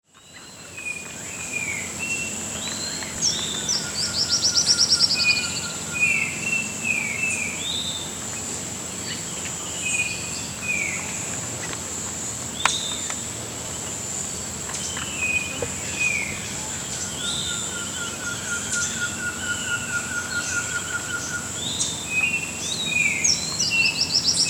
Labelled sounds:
Grey Elaenia (Myiopagis caniceps)
- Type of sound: song
- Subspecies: parambae
- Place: Esmeraldas: 23 road km NNW Alto Tambo, 2 km N main road, Ecuador
- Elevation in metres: 250
- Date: 2002-02-15 09:27